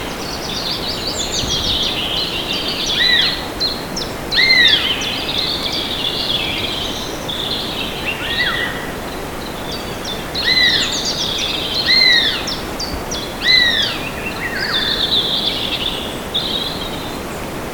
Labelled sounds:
Northern Goshawk (Accipiter gentilis)
- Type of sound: call
- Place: Bargerveen, Drenthe, Netherlands
- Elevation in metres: 20
- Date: 2000-07-02